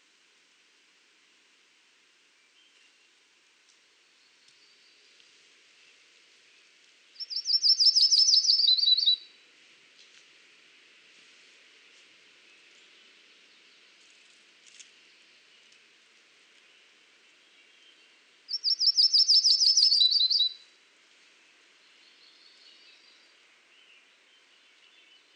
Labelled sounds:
Myrtle Warbler (Setophaga coronata)
- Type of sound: song